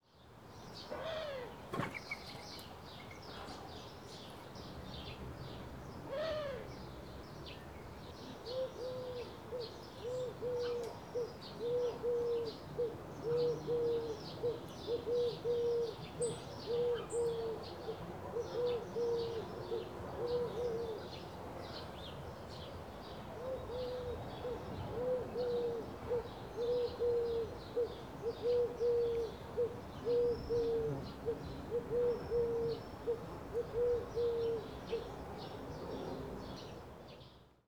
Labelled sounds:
Eurasian Collared Dove (Streptopelia decaocto)
- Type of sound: call, flight call, song
- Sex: male
- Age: adult
- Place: Acquapendente, Provincia di Viterbo, Lazio, Italy
- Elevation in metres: 420
- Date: 2023-06-29 14:30